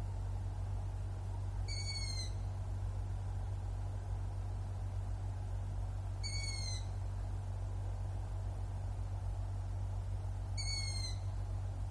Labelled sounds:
Long-eared Owl (Asio otus)
- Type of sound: begging call